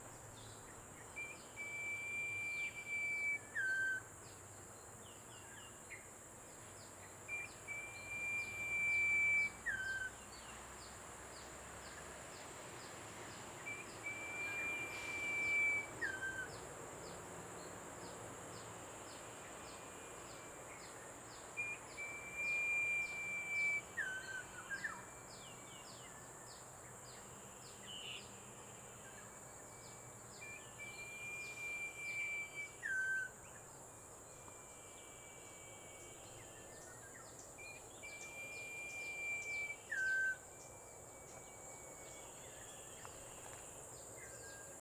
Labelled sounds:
Common Iora (Aegithina tiphia)
- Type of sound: song